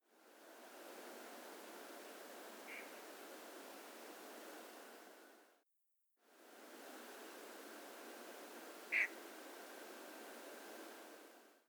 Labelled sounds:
Little Bittern (Ixobrychus minutus)
- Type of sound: flight call, nocturnal flight call
- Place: Tychy Hetmańska (near Tychy), Tychy, śląskie, Poland
- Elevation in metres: 260
- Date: 2020-06-06 02:07
- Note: Nocturnal recording in the city, high pass filter 300 Hz 48 dB, ZOOM H1n. Interval shortened